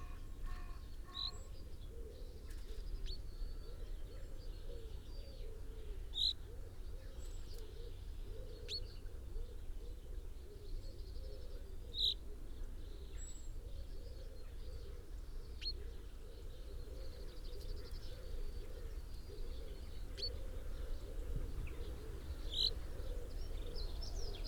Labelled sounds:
Common Chaffinch (Fringilla coelebs)